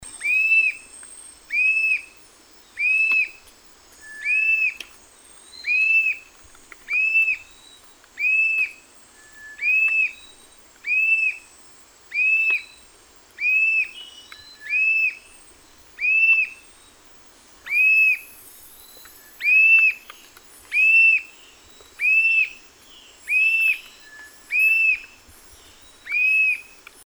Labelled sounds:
Purplish Jacamar (Galbula chalcothorax)
- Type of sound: call
- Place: Yasuní Research Station, Parque Nacional Yasuní, Orellana, Ecuador
- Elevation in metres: 280
- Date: 2011-01-09 11:30